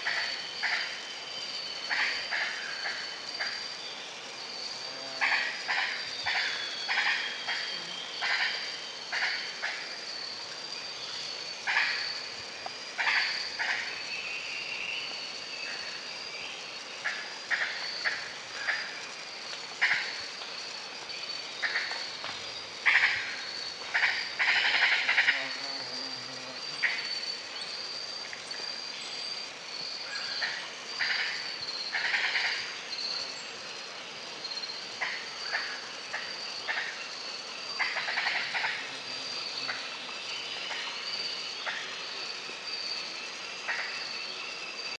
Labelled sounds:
Lettered Aracari (Pteroglossus inscriptus)